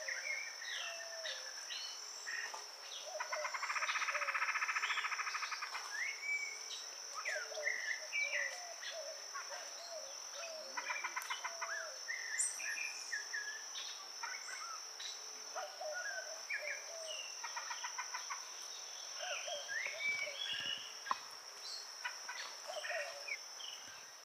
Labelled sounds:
Clay-colored Thrush (Turdus grayi)